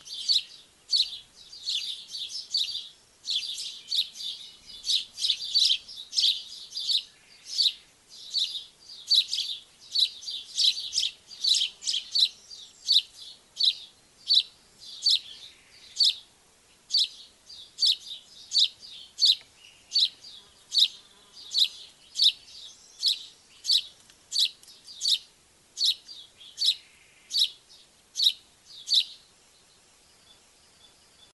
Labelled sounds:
House Sparrow (Passer domesticus)